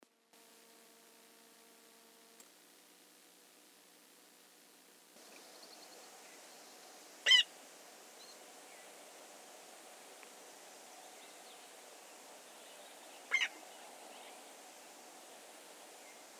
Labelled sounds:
Virginia Rail (Rallus limicola)
- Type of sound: call
- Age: adult
- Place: Harmony (near Panama), Chautauqua County, New York, United States
- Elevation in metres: 440
- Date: 2002-06-22 09:00
- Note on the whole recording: Normalized to -3Db, High pass Filter used @ 250 hZ. Background Species: Red-winged Blackbird